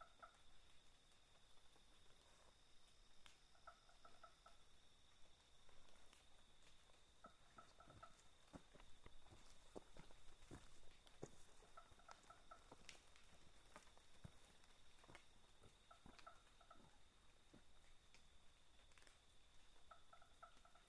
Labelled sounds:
Flores Scops Owl (Otus alfredi)
- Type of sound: song